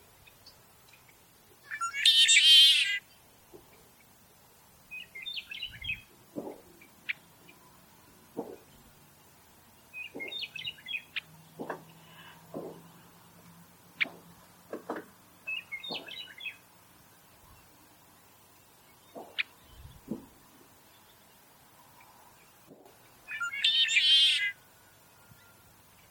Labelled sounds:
Red-winged Blackbird (Agelaius phoeniceus)
- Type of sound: song
- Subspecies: californicus
- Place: Rd 95A, Yolo County, California, United States
- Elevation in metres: 30
- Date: 2019-03-31 10:30